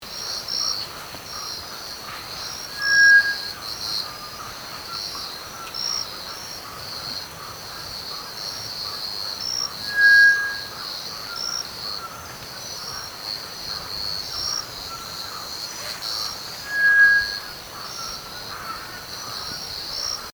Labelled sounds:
Cinereous Tinamou (Crypturellus cinereus)
- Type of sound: song
- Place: Cristalino Jungle Lodge-Limao, Alta Floresta, Mato Grosso, Brazil
- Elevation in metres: 240
- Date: 2018-08-04 17:30
- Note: About 40ft away on edge previously logged terra firme